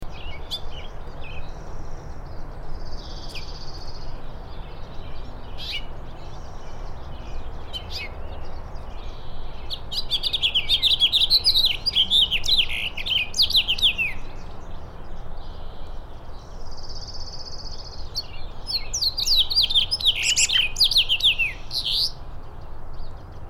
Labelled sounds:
House Finch (Haemorhous mexicanus)